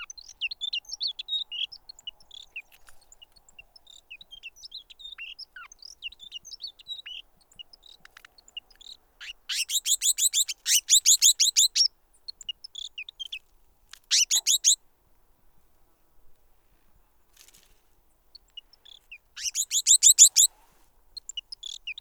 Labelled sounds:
Timberline Wren (Thryorchilus browni)